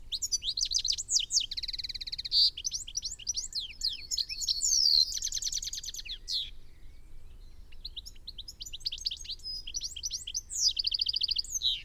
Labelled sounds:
European Goldfinch (Carduelis carduelis)
- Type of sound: call, song
- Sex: male
- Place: Ryedale District (near Helperthorpe), North Yorkshire, England, United Kingdom
- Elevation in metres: 80
- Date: 2013-06-19 16:11
- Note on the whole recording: Goldfinch song and call... not filtered ... parabolic